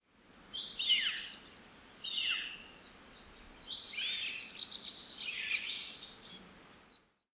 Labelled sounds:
Western Marsh Harrier (Circus aeruginosus)
- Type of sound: call
- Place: Skärjavan, Rönnholm, Nordmaling Municipality, Västerbottens län, Sweden
- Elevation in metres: 10
- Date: 2021-04-25 07:00
- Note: Breeding site